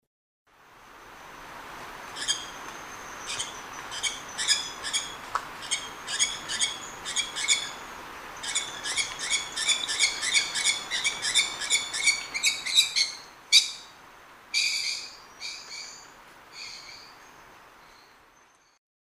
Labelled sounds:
Maroon-tailed Parakeet (Pyrrhura melanura)
- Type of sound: call
- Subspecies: pacifica
- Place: Esmeraldas: Río Negro Chico, S of Alto Tambo, Ecuador
- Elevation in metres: 1150
- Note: Moore et al. 2013: Bird Sounds of Ecuador DVD 1-2 birds